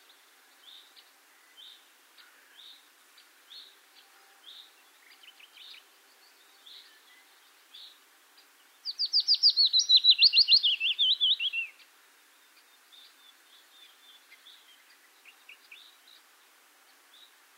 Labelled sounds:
Willow Warbler (Phylloscopus trochilus)
- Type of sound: song